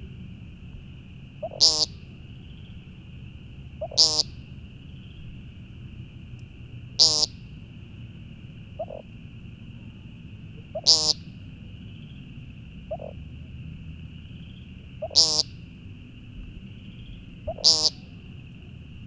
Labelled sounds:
American Woodcock (Scolopax minor)